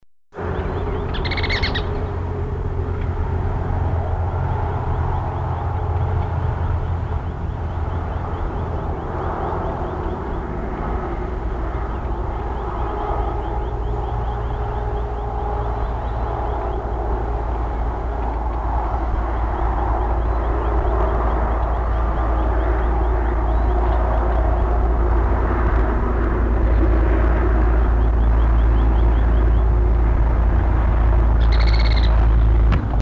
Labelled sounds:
Mouse-colored Tyrannulet (Phaeomyias murina)
- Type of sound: song
- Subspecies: incomta
- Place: Arroyo Leon (a 2 km de la sede Norte de la Universidad del Atlantico), Barranquilla, Atlantico, Colombia
- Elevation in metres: 4
- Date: 2001-05-11 08:22